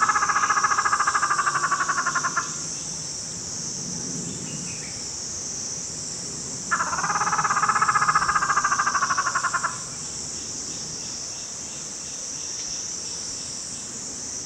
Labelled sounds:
Germain's Peacock-Pheasant (Polyplectron germaini)
- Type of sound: song